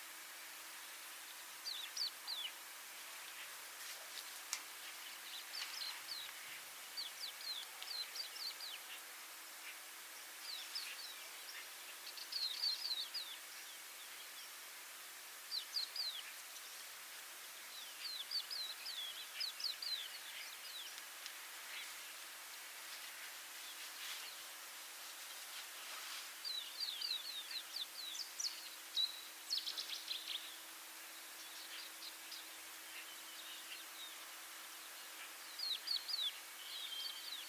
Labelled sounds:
Crested Lark (Galerida cristata)
- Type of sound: song